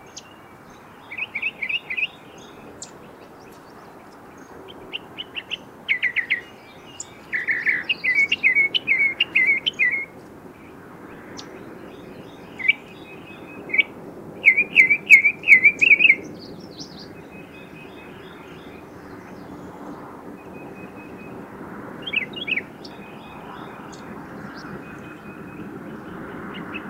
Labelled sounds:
Northern Mockingbird (Mimus polyglottos)
- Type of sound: song